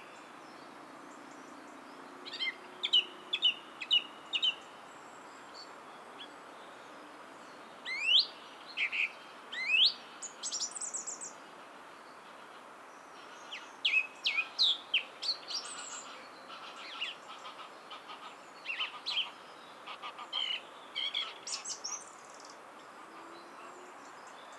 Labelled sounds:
Song Thrush (Turdus philomelos)
- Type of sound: song